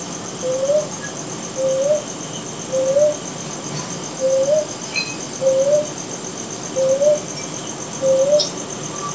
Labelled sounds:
Brown Hawk-Owl (Ninox scutulata)
- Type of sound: call
- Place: IIT Madras, Chennai, Tamil Nadu, India
- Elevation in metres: 10
- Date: 2017-01-17 00:10